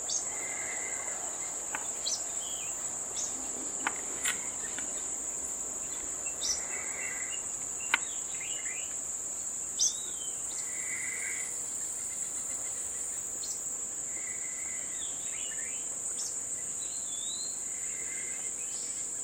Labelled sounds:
Acadian Flycatcher (Empidonax virescens)
- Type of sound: call
- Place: Miami Township (near North Bend), Hamilton County, Ohio, United States
- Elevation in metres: 160
- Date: 2021-08-25 12:20
- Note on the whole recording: Bird calling from dense shrubbery along park's access road. Many background species present from this spot. Recording made from truck with engine turned off. Olympus WS -852 voice recorder used with internal microphone